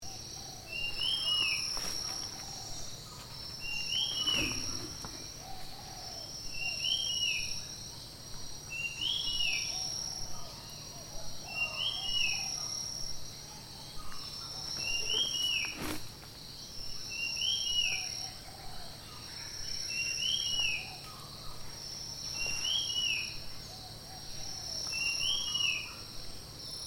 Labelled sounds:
Puff-throated Babbler (Pellorneum ruficeps)
- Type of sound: song
- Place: Protection forest, forest interior, 6 point count, Laos university demostration forest, Vientiane Prefecture, Laos
- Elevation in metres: 240
- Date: 2018-11-09 07:00